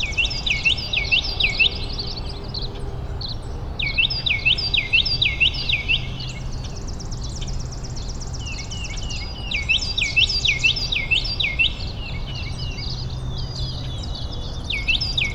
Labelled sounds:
Carolina Wren (Thryothorus ludovicianus)
- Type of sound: song